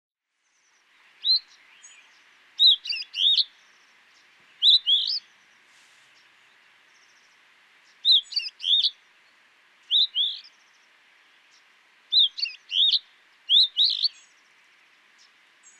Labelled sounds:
Streaked Rosefinch (Carpodacus rubicilloides)
- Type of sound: song
- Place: Monastery south of Lhasa, China
- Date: 2019-07-23 18:00